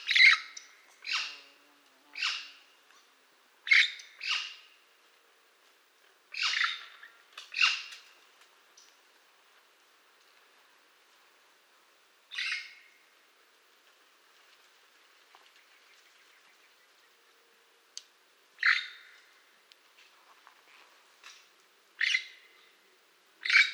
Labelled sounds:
Black-throated Magpie-Jay (Calocitta colliei)
- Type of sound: call